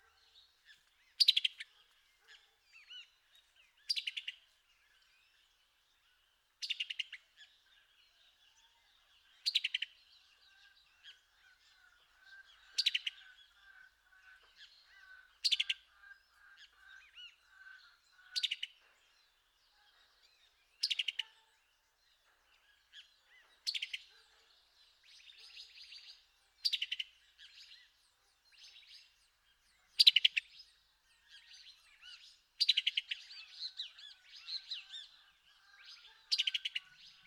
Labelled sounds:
Summer Tanager (Piranga rubra)
- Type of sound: call
- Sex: male
- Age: adult
- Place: Oaxaca, San Augustin Etla, terreno de Golf, Mexico
- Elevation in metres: 1700
- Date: 2020-10-17 10:30
- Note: wildtronics mono amplified, tascam DR05 audacity normalized -10db, aufilter for low noise